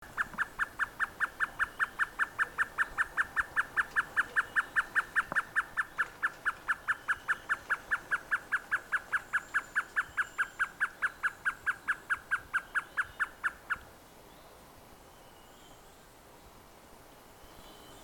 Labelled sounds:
Blackish Tapaculo (Scytalopus latrans)
- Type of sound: song
- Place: Rio Blanco, Manizales, Caldas, Colombia
- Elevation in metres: 2300
- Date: 2010-01-27 10:00
- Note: first notes missing